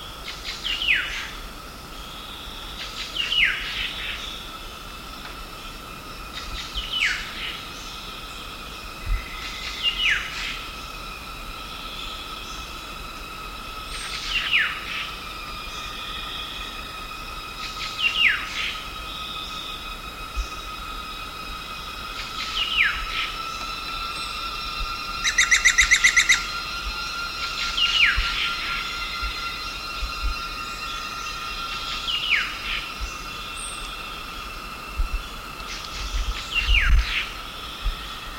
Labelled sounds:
Ashy Woodpecker (Mulleripicus fulvus)
- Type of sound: call